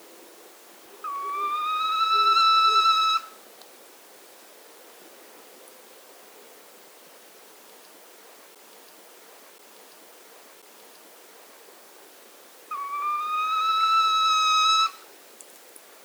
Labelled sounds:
Northern Saw-whet Owl (Aegolius acadicus)
- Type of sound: alarm call